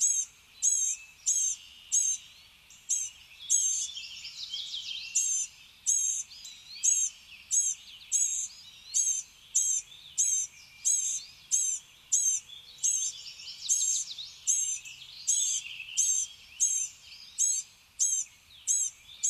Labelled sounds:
Blue-grey Gnatcatcher (Polioptila caerulea)
- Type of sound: song